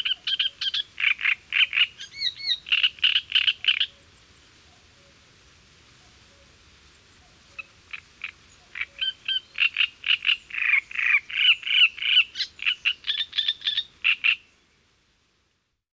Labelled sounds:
Great Reed Warbler (Acrocephalus arundinaceus)
- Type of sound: song